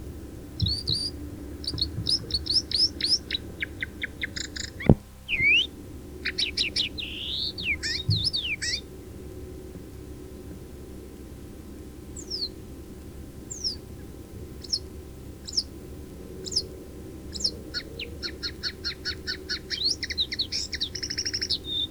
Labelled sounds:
Marsh Warbler (Acrocephalus palustris)